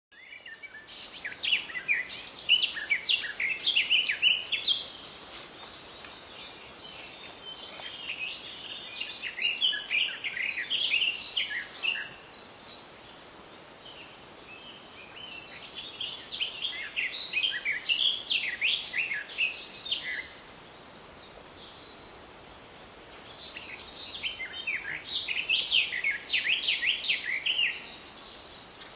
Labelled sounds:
Garden Warbler (Sylvia borin)
- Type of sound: song
- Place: Comuna Bunești, Județul Brașov, Romania
- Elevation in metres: 600
- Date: 2019-06-30 09:30